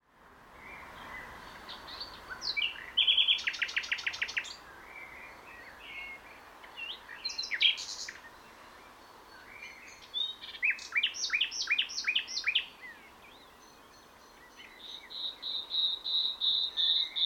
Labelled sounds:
Common Nightingale (Luscinia megarhynchos)
- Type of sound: song
- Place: Starbo, Uppsala, Uppsala, Uppsala län, Sweden
- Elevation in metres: 30
- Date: 2022-06-11 22:15
- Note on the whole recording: Very active next to parking lot